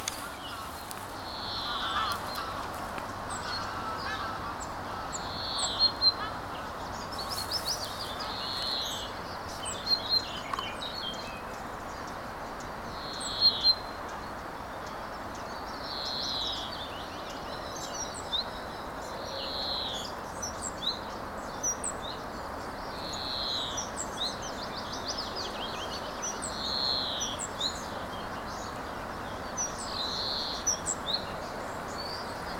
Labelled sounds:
European Greenfinch (Chloris chloris)
- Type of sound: song
- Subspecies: chloris
- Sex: male
- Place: Amsterdam, Amsterdam, Noord-Holland, Netherlands
- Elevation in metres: 0
- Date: 2024-04-09 09:00